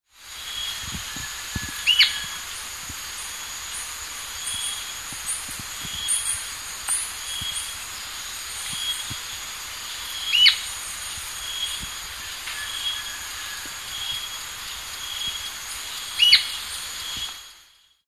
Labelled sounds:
Amazonian Royal Flycatcher (Onychorhynchus coronatus)
- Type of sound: call
- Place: Cristalino Jungle Lodge, MT, Brazil
- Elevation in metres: 250
- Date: 2007-08-09 12:00